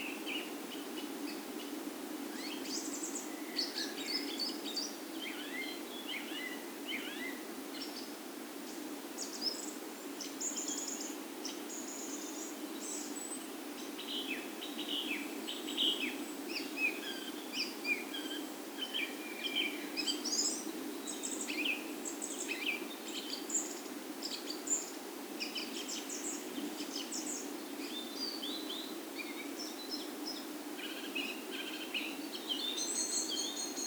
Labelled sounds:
Song Thrush (Turdus philomelos)